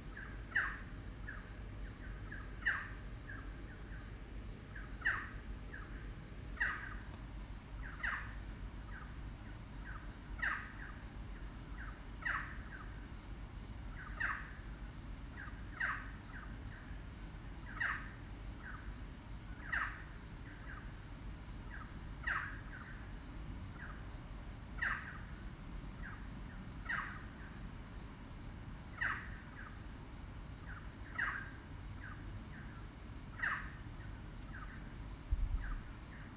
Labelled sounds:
Little Friarbird (Philemon citreogularis)
- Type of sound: call